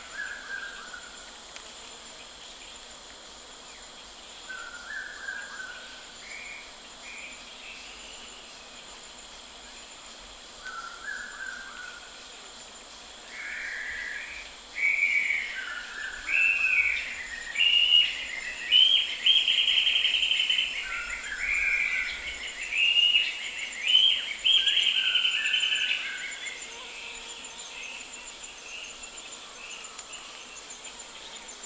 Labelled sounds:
White-breasted Mesite (Mesitornis variegatus)
- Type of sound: song